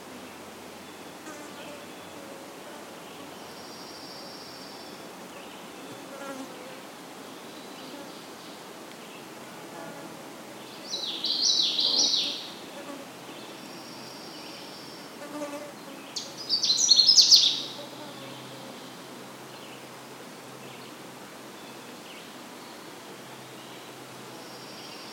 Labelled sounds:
Canada Warbler (Cardellina canadensis)
- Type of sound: song